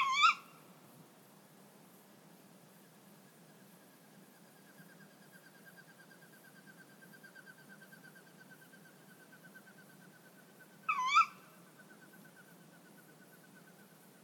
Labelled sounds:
Tawny Owl (Strix aluco)
- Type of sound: song